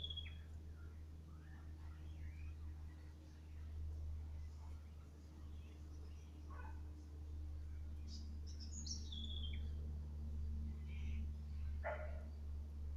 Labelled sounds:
Brown Thornbill (Acanthiza pusilla)
- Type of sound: song